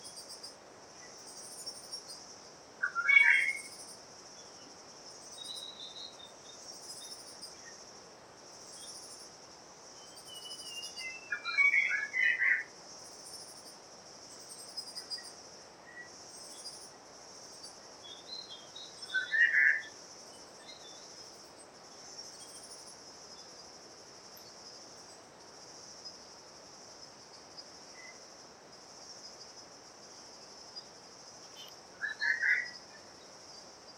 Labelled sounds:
Grey Treepie (Dendrocitta formosae)
- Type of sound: call, song
- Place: Khonoma, Nagaland, India
- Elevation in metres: 2600
- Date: 2019-10-30 08:07